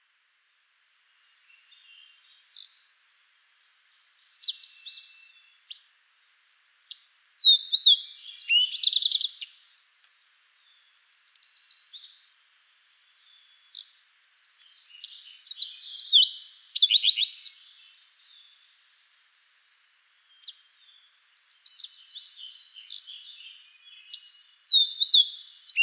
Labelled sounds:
Sooty Fox Sparrow (Passerella unalaschcensis)
- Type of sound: song